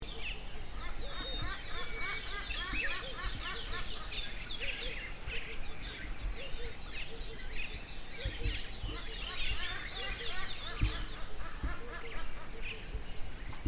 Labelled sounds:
Black-and-white-casqued Hornbill (Bycanistes subcylindricus)
- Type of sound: song
- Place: Mbam et Djerem National Park, island near second camp, riparian vegetation., Cameroon
- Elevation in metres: 750
- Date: 2019-03-06 07:00
- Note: Same males as XC468010. But two minutes later